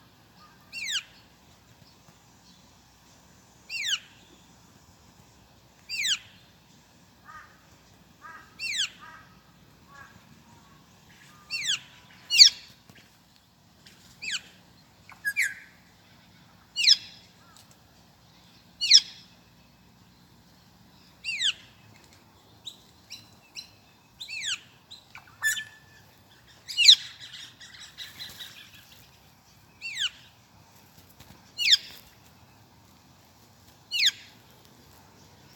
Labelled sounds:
Australasian Figbird (Sphecotheres vieilloti)
- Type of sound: song
- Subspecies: vieilloti
- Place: Chermside Hills Reserve (near Chermside West), Brisbane City, Queensland, Australia
- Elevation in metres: 40
- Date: 2020-09-13 11:09